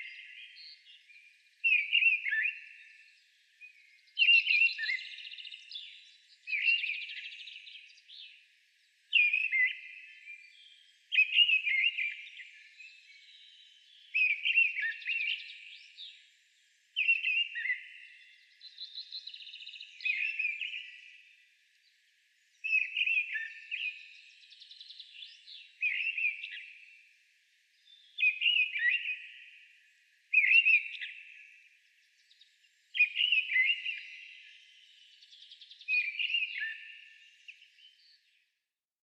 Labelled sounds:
Mistle Thrush (Turdus viscivorus)